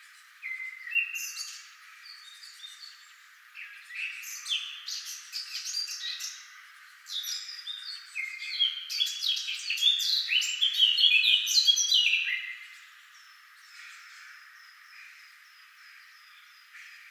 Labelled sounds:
Eurasian Blackcap (Sylvia atricapilla)
- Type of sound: song